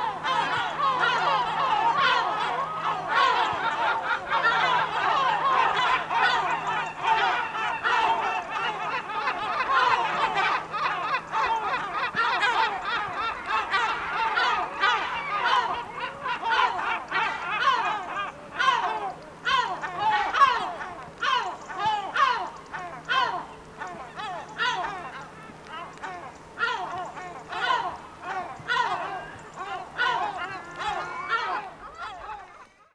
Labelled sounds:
Yellow-legged Gull (Larus michahellis)